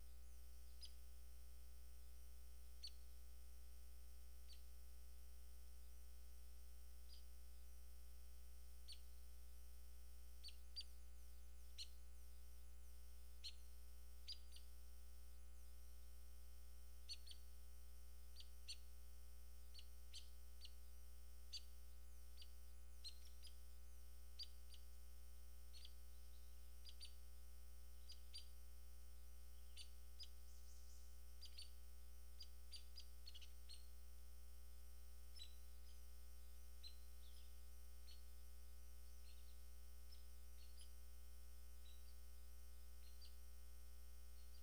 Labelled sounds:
Hairy Woodpecker (Leuconotopicus villosus)